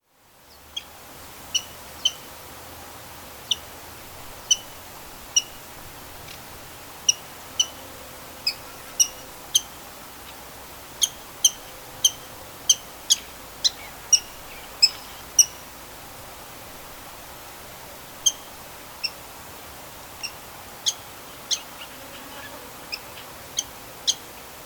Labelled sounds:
Water Rail (Rallus aquaticus)
- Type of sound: call
- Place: Sentina Natural Regional Reserve, San Benedetto del Tronto, AP, Italy
- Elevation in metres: 0
- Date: 2016-09-15 18:30
- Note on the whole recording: 1st winter bird feeding in shallow water among reeds